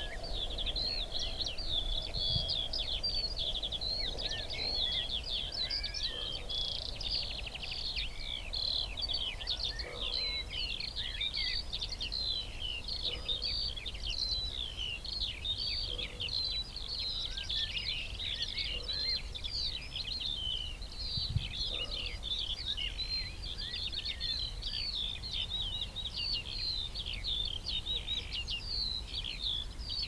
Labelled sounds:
Eurasian Skylark (Alauda arvensis)
- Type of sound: song